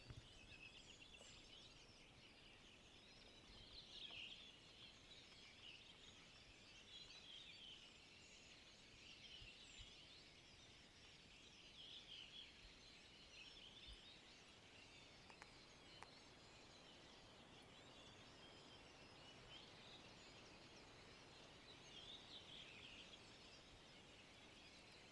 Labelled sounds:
Redwing (Turdus iliacus)
- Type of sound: call
- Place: Gmina Święciechowa (near Henrykowo), leszczyński, Wielkopolskie, Poland
- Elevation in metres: 90
- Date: 2021-03-28 17:50